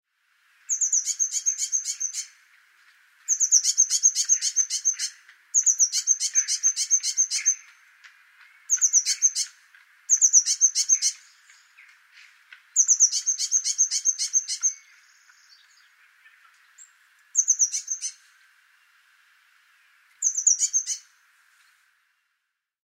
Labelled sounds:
Eurasian Blue Tit (Cyanistes caeruleus)
- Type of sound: song
- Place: Zuid-Oost singelsgracht, Den Haag, ZH, Netherlands
- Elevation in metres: 0
- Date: 2013-05-25 09:50